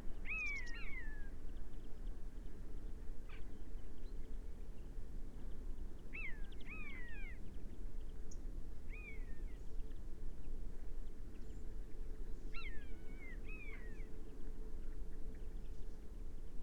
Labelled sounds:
Common Buzzard (Buteo buteo)